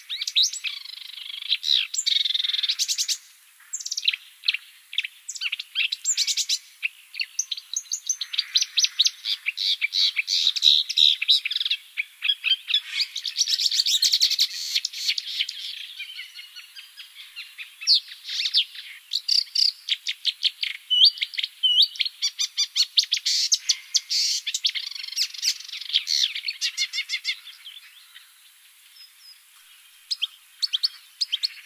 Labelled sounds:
Marsh Warbler (Acrocephalus palustris)
- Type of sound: song